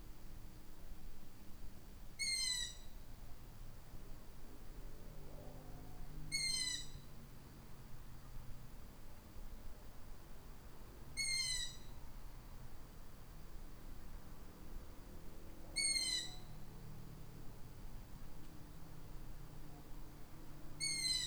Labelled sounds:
Long-eared Owl (Asio otus)
- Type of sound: begging call